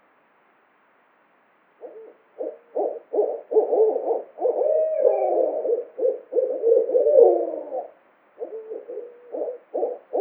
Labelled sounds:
Barred Owl (Strix varia)
- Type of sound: song